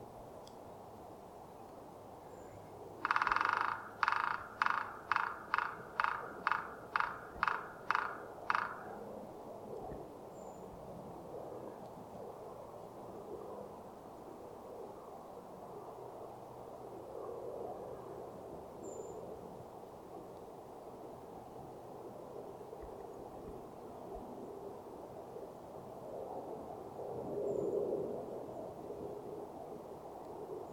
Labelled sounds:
Williamson's Sapsucker (Sphyrapicus thyroideus)
- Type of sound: drumming
- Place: Genesee Mountain Park, Jefferson County, Colorado, United States
- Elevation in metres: 2500
- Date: 2021-04-04 07:30
- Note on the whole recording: Drumming on a utility pole